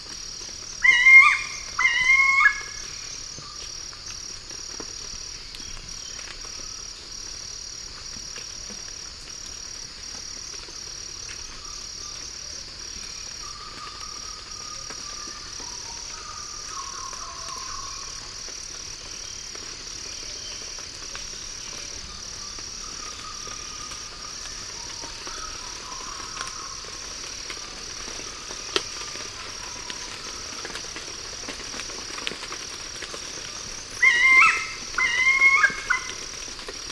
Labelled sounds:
Biak Scrubfowl (Megapodius geelvinkianus)
- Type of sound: call
- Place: Oridek, Kabupaten Biak Numfor, Papua, Indonesia
- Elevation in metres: 70
- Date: 2017-09-26 06:30